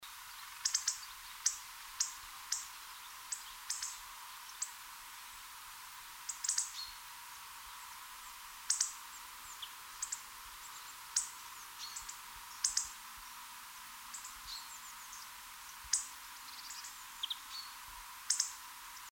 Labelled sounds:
Hawfinch (Coccothraustes coccothraustes)
- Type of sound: call
- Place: Mammendorf See, Oberbayern, Bayern, Germany
- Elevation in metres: 550
- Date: 2017-11-23 11:30